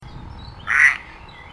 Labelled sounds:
Grey Heron (Ardea cinerea)
- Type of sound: flight call
- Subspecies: cinerea
- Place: Amsterdam, Amsterdam, Noord-Holland, Netherlands
- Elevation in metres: 0
- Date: 2018-05-29 10:00
- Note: A bird calling once in flight over a lake